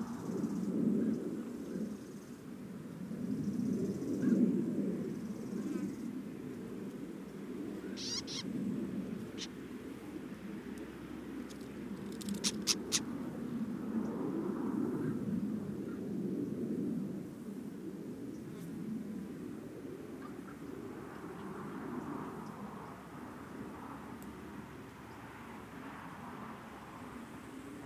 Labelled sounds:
Red-backed Shrike (Lanius collurio)